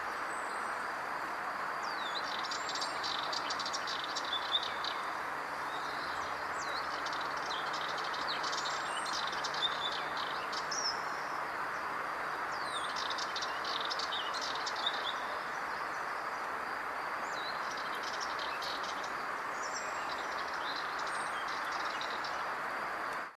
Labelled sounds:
Melodious Warbler (Hippolais polyglotta)
- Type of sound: song